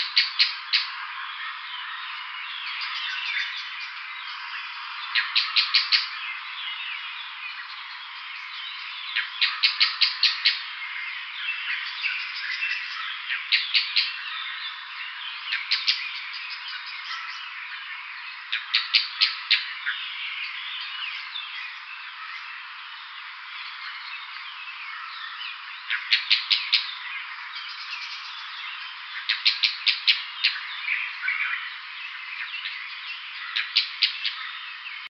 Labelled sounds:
Abyssinian Thrush (Turdus abyssinicus)
- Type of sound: call